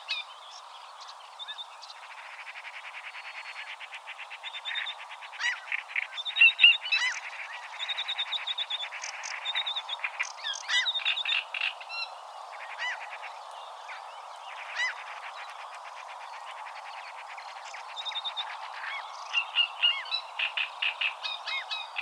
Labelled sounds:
Great Reed Warbler (Acrocephalus arundinaceus)
- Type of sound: song